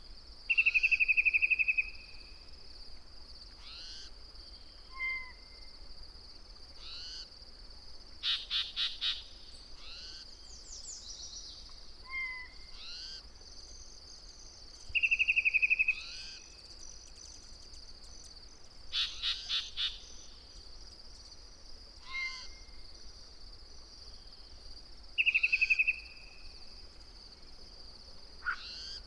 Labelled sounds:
Yellow-breasted Chat (Icteria virens)
- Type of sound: song